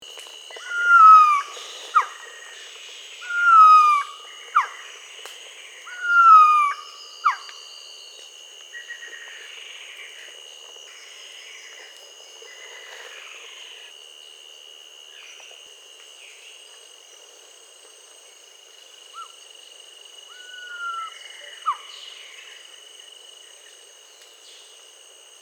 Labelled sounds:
Pavonine Quetzal (Pharomachrus pavoninus)
- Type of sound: song
- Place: Cristalino Jungle Lodge, MT, Brazil
- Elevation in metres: 250
- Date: 2009-10-03 08:45